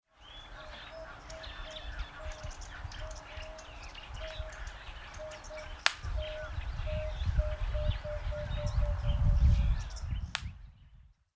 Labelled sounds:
Emerald-spotted Wood Dove (Turtur chalcospilos)
- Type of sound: song
- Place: Lower Sabie Restcamp, Kruger NP, Mpumalanga, South Africa
- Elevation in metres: 170
- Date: 2019-06-15 11:22
- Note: Recorded on iPhone 8